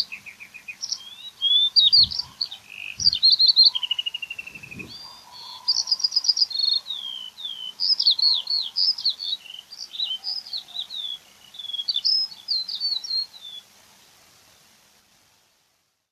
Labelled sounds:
Eurasian Skylark (Alauda arvensis)
- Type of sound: song